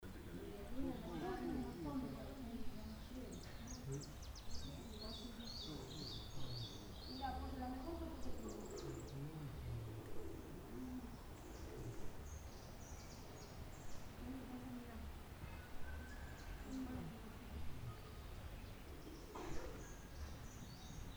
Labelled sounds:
Black-hooded Sierra Finch (Phrygilus atriceps)
- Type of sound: song
- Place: Yavi, Jujuy, Argentina
- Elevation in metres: 3500
- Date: 2012-02-14 10:00